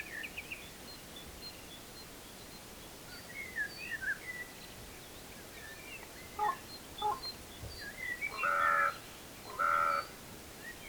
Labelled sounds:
Northern Raven (Corvus corax)